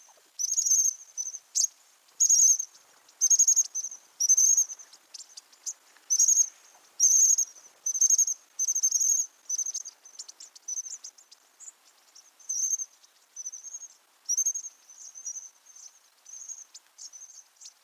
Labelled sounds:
American Bushtit (Psaltriparus minimus)
- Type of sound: call